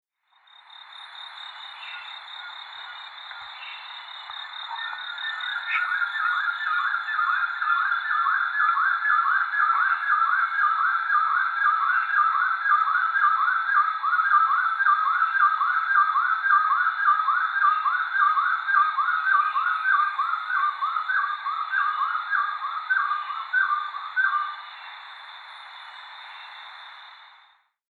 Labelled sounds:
Gorgeted Wood Quail (Odontophorus strophium)
- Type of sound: duet
- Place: RNA Reinita Cielo Azul, San Vicente de Chucurí, Santander, Colombia, 1900m, N
- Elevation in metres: 1900
- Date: 2011-01-31 07:00